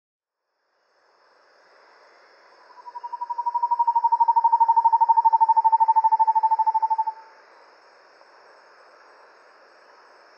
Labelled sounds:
Foothill Screech Owl (Megascops roraimae)
- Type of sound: song
- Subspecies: roraimae
- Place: Brownsberg, Brokopondo, Suriname
- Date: 2014-03-18 20:30